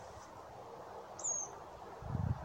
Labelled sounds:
Red-throated Pipit (Anthus cervinus)
- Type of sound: call, flight call
- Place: Kupina, Općina Oprisavci, Brodsko-posavska županija, Croatia
- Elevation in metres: 80
- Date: 2021-10-08 15:44
- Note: flying over